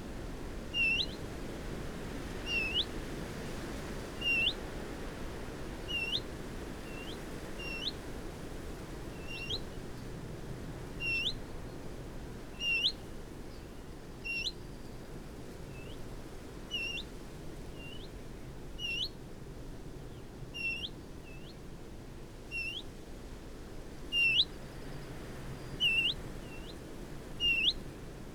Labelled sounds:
Willow Warbler (Phylloscopus trochilus)
- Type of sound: call